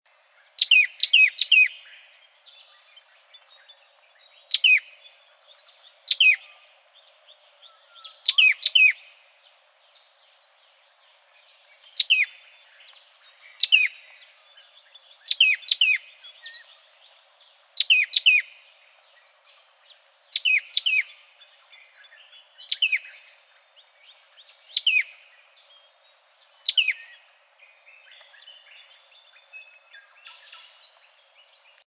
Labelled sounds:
Ashy Tailorbird (Orthotomus ruficeps)
- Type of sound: song
- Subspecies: concinnus
- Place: Siberut Utara, Kabupaten Kepulauan Mentawai, Sumatera Barat, Indonesia
- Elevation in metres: 30
- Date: 2018-07-01 07:00